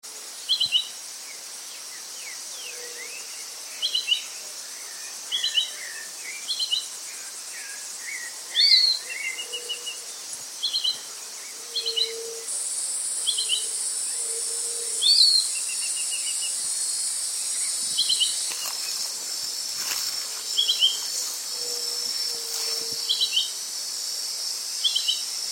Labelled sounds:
Piratic Flycatcher (Legatus leucophaius)
- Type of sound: call
- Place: Parque Estadual Lago Azul, Campo Mourão, Estado do Paraná, Brazil
- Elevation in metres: 640
- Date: 2012-12-16 16:30